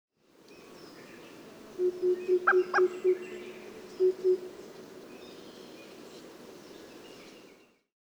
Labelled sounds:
Oriental Cuckoo (Cuculus optatus)
- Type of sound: call, song
- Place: Oketo Lake forest, Hokkaido, Japan
- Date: 2015-06-02 7:00